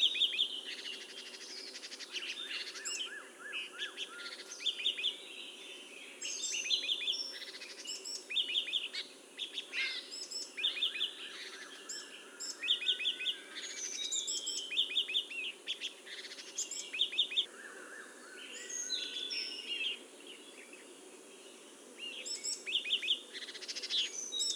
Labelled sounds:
Yellow-cheeked Tit (Machlolophus spilonotus)